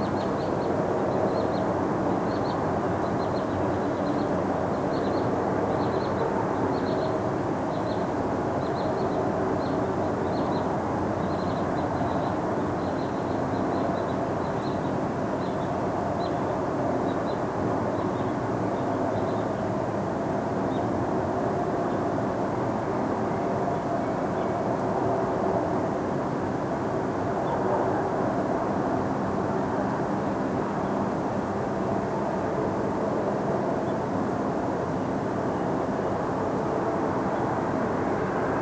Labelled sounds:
Wood Sandpiper (Tringa glareola)